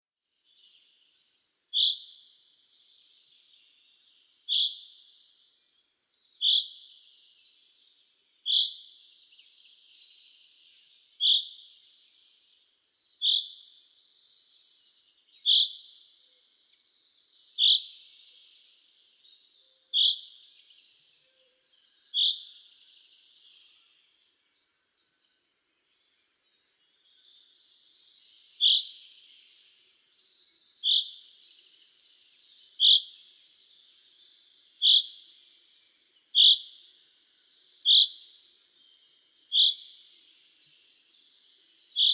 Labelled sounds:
Common Chaffinch (Fringilla coelebs)
- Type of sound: call
- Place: Waharday, Luxembourg, Belgium
- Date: 2007-03-17 12:30